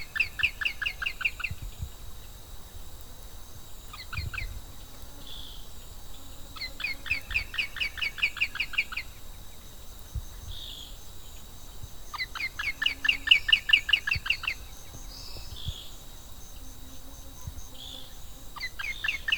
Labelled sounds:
Dusky Antbird (Cercomacroides tyrannina)
- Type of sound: subsong